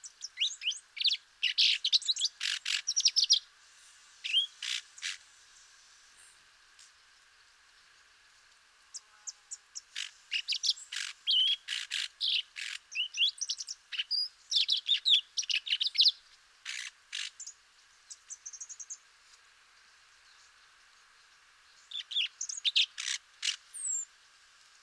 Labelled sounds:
Lark Sparrow (Chondestes grammacus)
- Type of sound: subsong